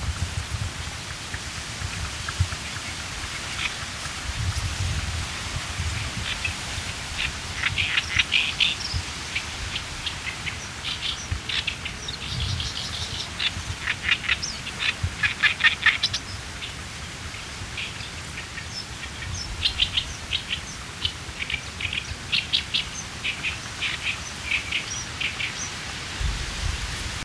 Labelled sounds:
Oriental Reed Warbler (Acrocephalus orientalis)
- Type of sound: song